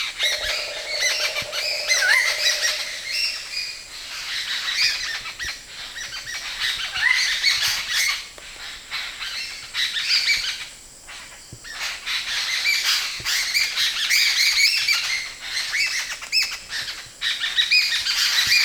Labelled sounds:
Jungle Babbler (Argya striata)
- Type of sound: call